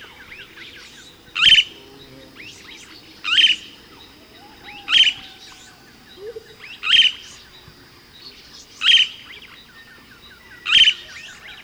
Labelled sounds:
Boat-billed Flycatcher (Megarynchus pitangua)
- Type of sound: dawn song